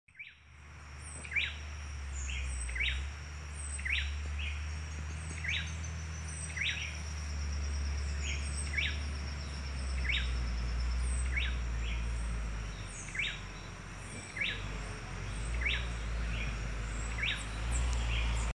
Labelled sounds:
Grey-breasted Wood Wren (Henicorhina leucophrys)
- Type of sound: song
- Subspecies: anachoreta
- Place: Below RNA El Dorado, Sierra de Santa Marta, Magdalena, Colombia
- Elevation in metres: 1800
- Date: 2017-03-27 06:30